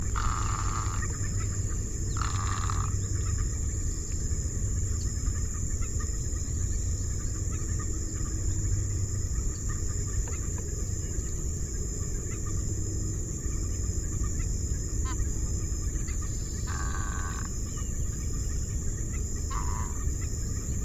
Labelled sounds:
Great Egret (Ardea alba)
- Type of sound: flight call
- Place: Cosoleacaque, Veracruz, Mexico
- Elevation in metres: 10
- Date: 2016-08-18 08:00